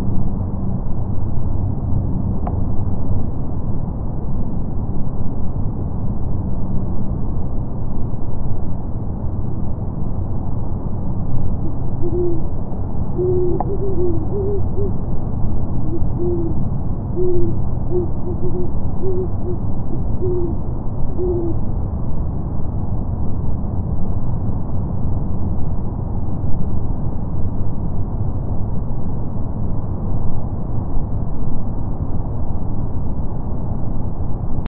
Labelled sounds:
Great Horned Owl (Bubo virginianus)
- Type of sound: song